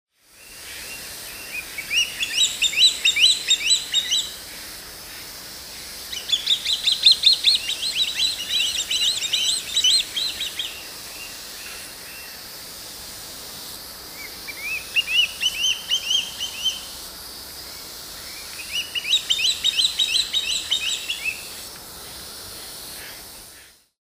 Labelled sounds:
Swallow-tailed Kite (Elanoides forficatus)
- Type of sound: flight call
- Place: River Lakes Conservation Area near Viera, Brevard Co, Florida, United States
- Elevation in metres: 0
- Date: 2017-06-25 08:41